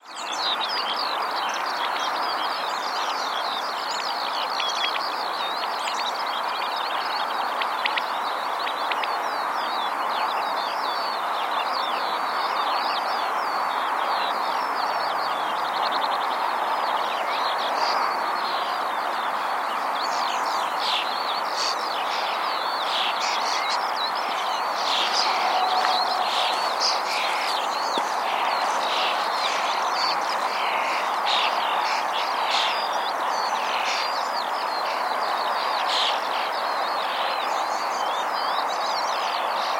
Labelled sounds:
Common Quail (Coturnix coturnix)
- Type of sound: song
- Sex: male
- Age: adult
- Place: Shackleford Farmland, United Kingdom
- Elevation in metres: 90
- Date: 2020-06-14 09:30
- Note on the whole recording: Mostly in first 10s and then again from 43s. Slight HP filter added to reduce distant road sound